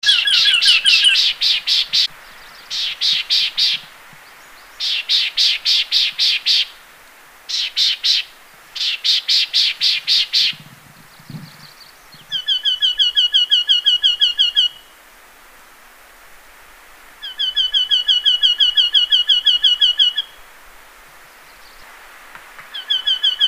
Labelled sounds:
Krüper's Nuthatch (Sitta krueperi)
- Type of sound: alarm call, song
- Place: Karachaevskiy rayon, Karachay-Cherkessia, Russian Federation
- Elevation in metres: 2100
- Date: 2014-05-06 11:00